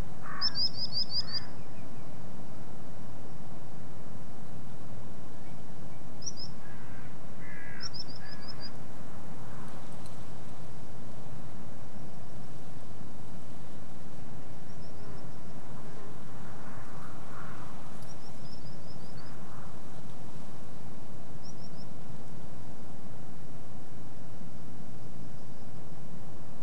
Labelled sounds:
Common Sandpiper (Actitis hypoleucos)
- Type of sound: nocturnal flight call